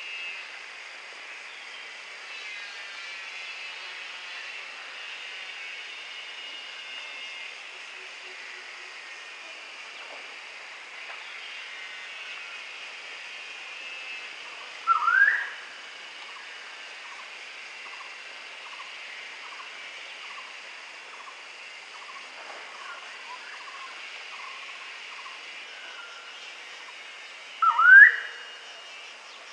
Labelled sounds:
Blue-naped Pitta (Hydrornis nipalensis)
- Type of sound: song